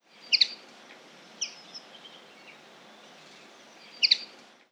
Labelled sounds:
Common Linnet (Linaria cannabina)
- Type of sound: flight call
- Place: Umeå stad, Västerbottens län, Sweden
- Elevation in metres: 10
- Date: 2022-04-18 09:00